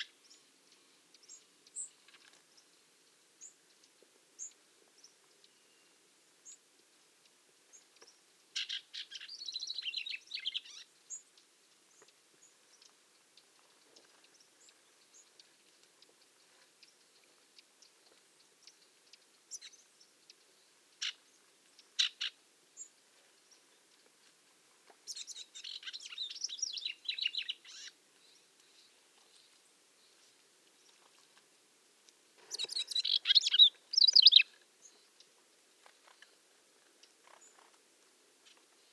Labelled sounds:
House Wren (Troglodytes aedon)